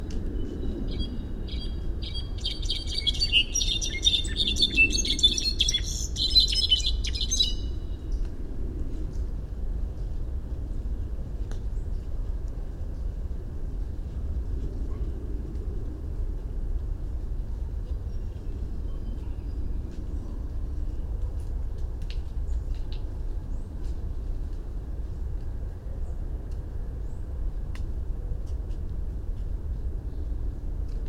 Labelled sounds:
Brown-backed Solitaire (Myadestes occidentalis)
- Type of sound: song
- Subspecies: oberholseri
- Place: Mex DF entrance Desierto de los Leones, Mexico
- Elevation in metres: 2900
- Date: 2016-11-01 09:00